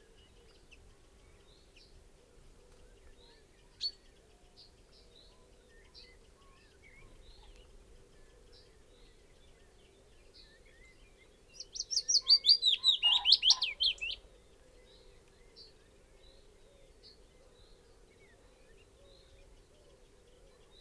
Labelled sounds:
Willow Warbler (Phylloscopus trochilus)
- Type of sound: song